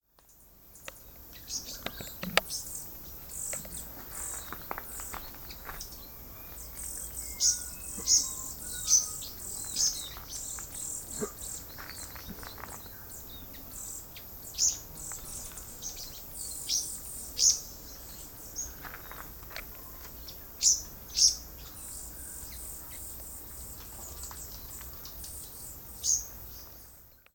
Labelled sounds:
Whitehead (Mohoua albicilla)
- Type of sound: alarm call, call
- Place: Wellington, Wellington City, Wellington, New Zealand
- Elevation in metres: 150
- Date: 2015-02-22 11:00